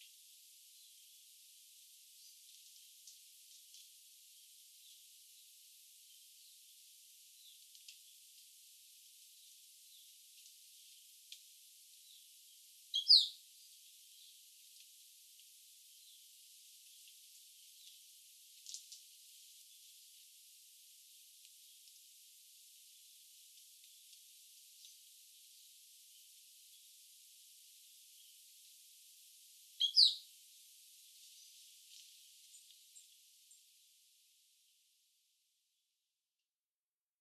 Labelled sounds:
Striolated Manakin (Machaeropterus striolatus)
- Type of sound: song